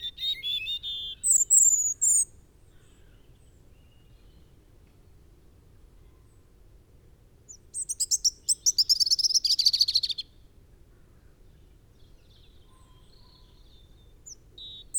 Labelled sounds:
European Robin (Erithacus rubecula)
- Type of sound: song